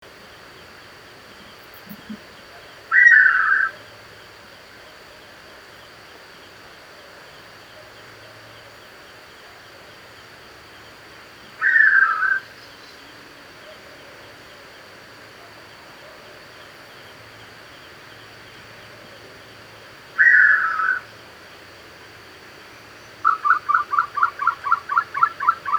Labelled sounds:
Sri Lanka Frogmouth (Batrachostomus moniliger)
- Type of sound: call
- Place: Tambdi Surla, Bhagwan Mahaveer Wildlife Sanctuary, Goa, India
- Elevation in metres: 190
- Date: 2010-12-05 21:00